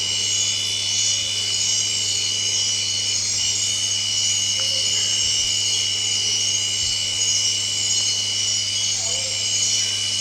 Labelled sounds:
Mottled Owl (Strix virgata)
- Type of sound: call